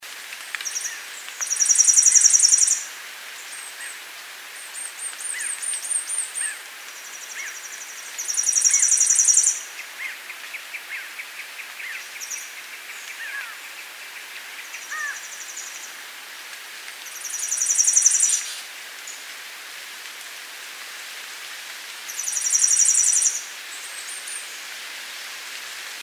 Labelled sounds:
Temminck's Seedeater (Sporophila falcirostris)
- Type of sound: song
- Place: Parque Estadual Intervales, SP, Brazil
- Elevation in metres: 850
- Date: 2004-05-22 07:30